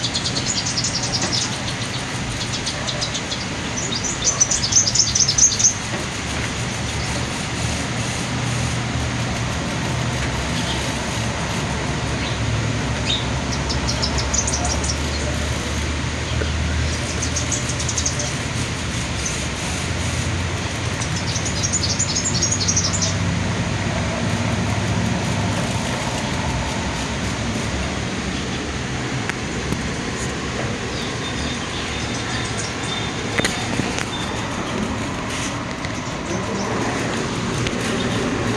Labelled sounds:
Rufous-capped Warbler (Basileuterus rufifrons)